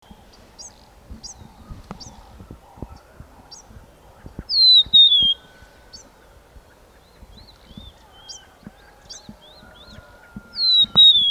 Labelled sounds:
Rufous-naped Lark (Mirafra africana)
- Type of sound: call, song
- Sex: male
- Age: adult
- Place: Soetdoring NR, Bloemfontein, Free State, South Africa
- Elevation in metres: 1300
- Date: 2022-06-13 08:00